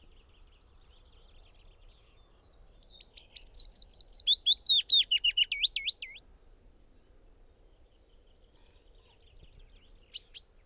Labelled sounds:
Willow Warbler (Phylloscopus trochilus)
- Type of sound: song
- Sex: male
- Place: Ryedale District (near Helperthorpe), North Yorkshire, England, United Kingdom
- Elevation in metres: 80
- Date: 2014-04-29 05:37